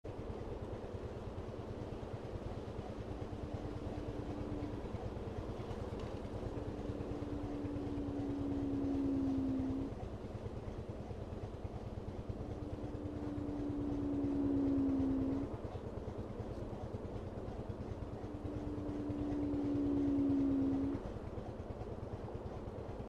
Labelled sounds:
Common Buttonquail (Turnix sylvaticus)
- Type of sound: song
- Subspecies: sylvaticus
- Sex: female
- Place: sidi moussa-oualidia, el jadida, marruecos, Morocco
- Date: 2017-06-21
- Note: Unas vocalizaciones algo atípicas de la hembra primera. En la parcela donde grabé el día 21 de junio se dio la atípica circunstancia de que había dos hembras de torillo cantando a la vez pues sus territorios eran anexos el uno al otro. Ignoro si cuando las poblaciones de esta especie estaban sanas esa situación era o no más frecuente, pero a día de hoy no lo es en absoluto. Coloqué dos grabadoras intentando que cada uno de los aparatos coincidieran cerca del cantadero de cada uno de los ejemplares. Por desgracia hay motores de gasolina cercanos que los lugareños utilizan para accionar bombas de agua con las que regar sus parcelas de cultivo, pero el audio tiene el suficiente interés ornitológico como para subirlo a la web aun con un fuerte filtraje el cual, por otra parte, no parece afectar al canto demasiado debido a su concreto rango de frecuencia sonora. El torillo andaluz tiene una interesante inversión en los papeles sexuales poco frecuente en las aves, ya que la hembra, que es más colorida y casi un tercio mayor que el macho, canta y defiende el territorio mientras que él es quien incuba y cuida de los polluelos